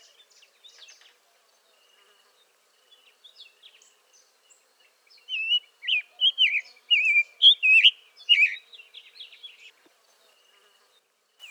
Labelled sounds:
Summer Tanager (Piranga rubra)
- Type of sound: song